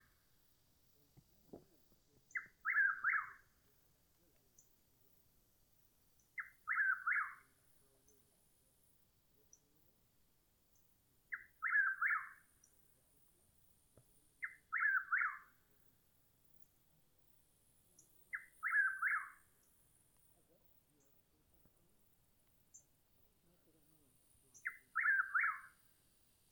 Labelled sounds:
Chuck-will's-widow (Antrostomus carolinensis)
- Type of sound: song
- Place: Indiahoma, Comanche County, Oklahoma, United States
- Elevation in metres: 460
- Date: 2023-08-24 21:00